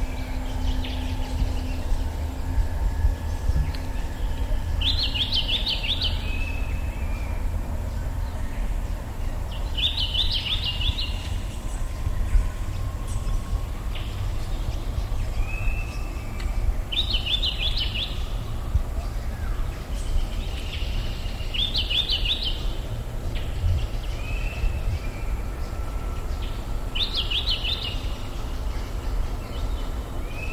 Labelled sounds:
Lemon-bellied Flyrobin (Microeca flavigaster)
- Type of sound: song